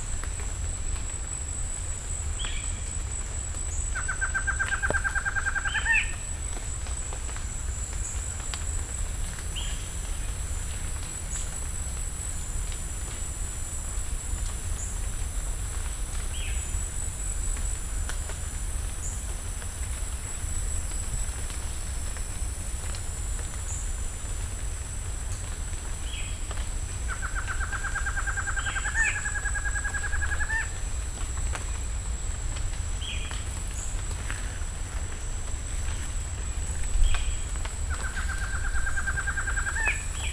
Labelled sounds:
Black-crowned Antshrike (Thamnophilus atrinucha)
- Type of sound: song